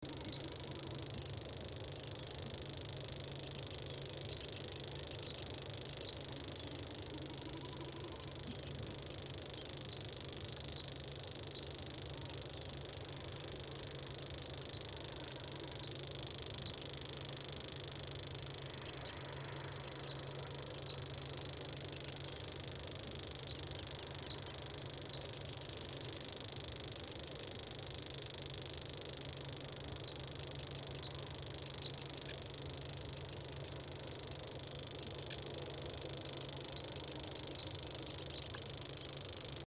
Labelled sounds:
Common Grasshopper Warbler (Locustella naevia)
- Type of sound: song
- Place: Voksa, Norway
- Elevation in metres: 15
- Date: 2012-05-23 02:11